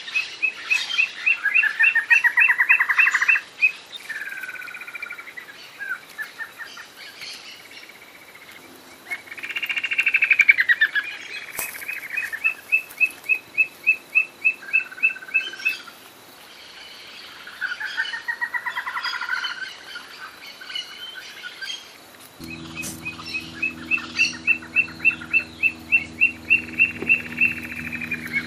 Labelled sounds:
Rusty-breasted Nunlet (Nonnula rubecula)
- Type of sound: song